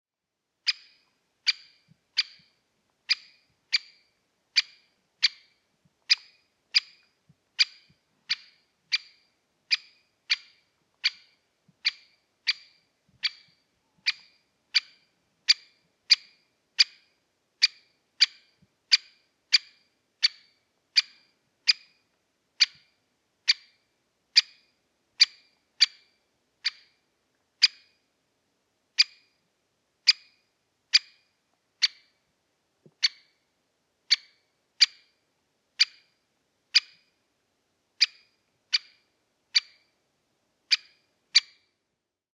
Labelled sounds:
Great Spotted Woodpecker (Dendrocopos major)
- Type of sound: call
- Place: Bäcksjön, Umeå, Västerbottens län, Sweden
- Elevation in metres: 70
- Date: 2023-12-28 09:00
- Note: SNR 63dB (ISO/ITU)